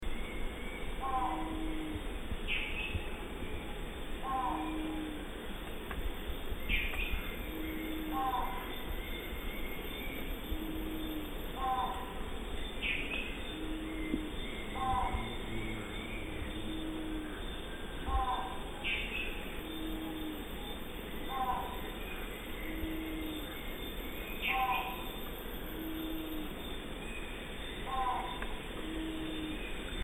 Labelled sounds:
Ruddy Quail-Dove (Geotrygon montana)
- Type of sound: song
- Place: Floresta Estadual Rio Preto-Jacundá, Machadinho d'Oeste, Rondônia, Brazil
- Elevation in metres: 80
- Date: 2014-02-01 08:30